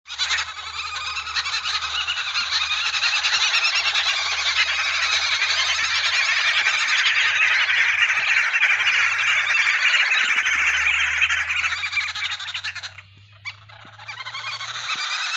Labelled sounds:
Green Wood Hoopoe (Phoeniculus purpureus)
- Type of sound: call
- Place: Mandegee farm, oloitoktok, Kenya
- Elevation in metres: 1500
- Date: 2020-08-12 9:15
- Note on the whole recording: birds fighting after calling for a brief period without stopping